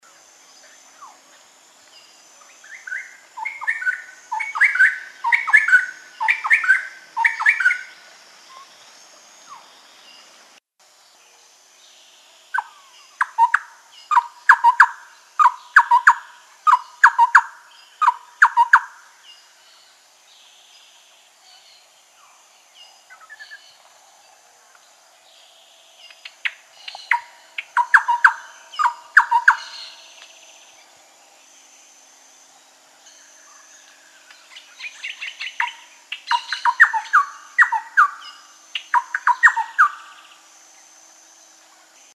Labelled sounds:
Thrush-like Wren (Campylorhynchus turdinus)
- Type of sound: song
- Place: Santa Rosa do Purus, Acre, Brazil
- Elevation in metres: 230
- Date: 2008-08-07 9:01
- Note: DCB 629-6h, natural and after play-back